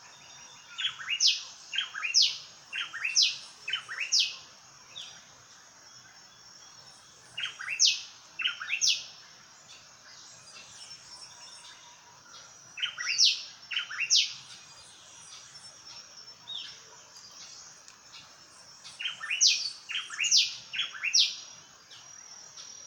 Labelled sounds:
Bay Wren (Cantorchilus nigricapillus)
- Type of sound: song